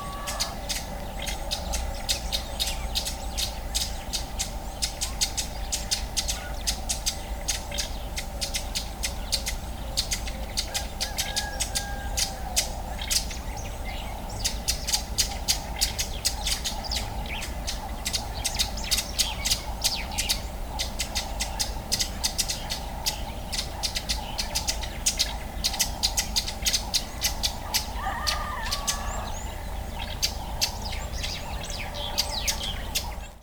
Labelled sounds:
White-browed Sparrow-Weaver (Plocepasser mahali)
- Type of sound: call